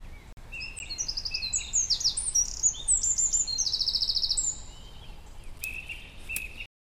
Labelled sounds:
Eurasian Wren (Troglodytes troglodytes)
- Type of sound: song
- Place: Oder-Spree (near Spreenhagen), Brandenburg, Germany
- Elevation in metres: 40
- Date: 2014-03-23 05:45